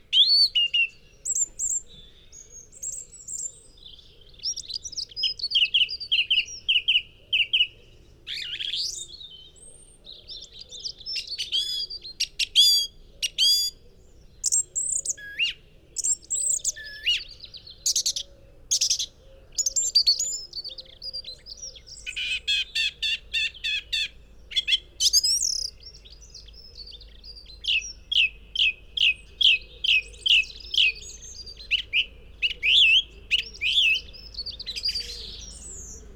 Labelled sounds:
Song Thrush (Turdus philomelos)
- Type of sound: song